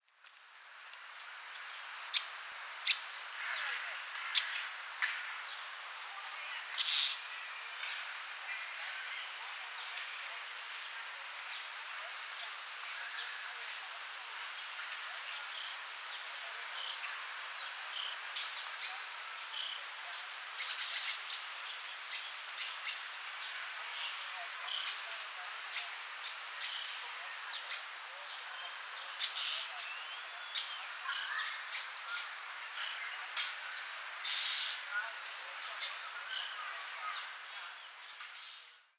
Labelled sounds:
Common Starling (Sturnus vulgaris)
- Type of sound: call
- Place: City Park (near Tehran), Tehran, Tehran Province, Iran
- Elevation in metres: 1100
- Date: 2019-05-01 09:00